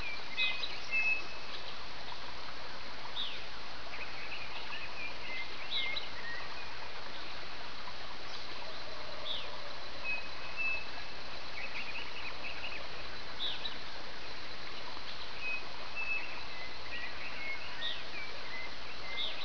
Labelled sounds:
Striped Cuckoo (Tapera naevia)
- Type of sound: song
- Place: Rio Bonito de Baixo - Nova Friburgo - RJ, Brazil
- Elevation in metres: 850
- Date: 2014-09-21 06:30